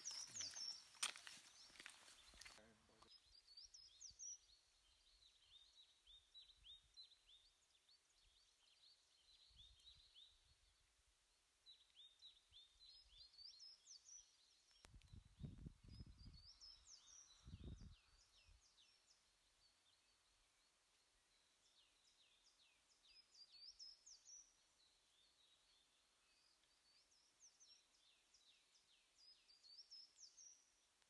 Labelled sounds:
Short-toed Treecreeper (Certhia brachydactyla)
- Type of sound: song